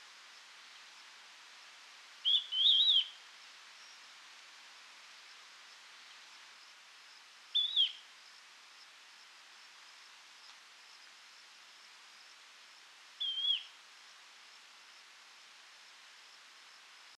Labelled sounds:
Stripe-backed Antbird (Myrmorchilus strigilatus)